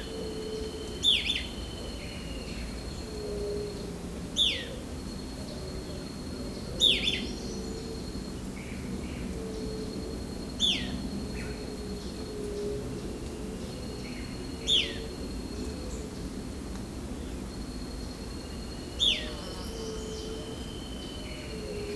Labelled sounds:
Euler's Flycatcher (Lathrotriccus euleri)
- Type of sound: song